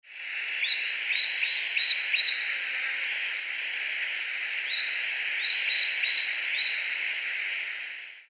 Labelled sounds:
Swallow-tailed Kite (Elanoides forficatus)
- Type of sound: song
- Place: Ocampos, San Rafael, Itapua, Paraguay
- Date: 2001-10-15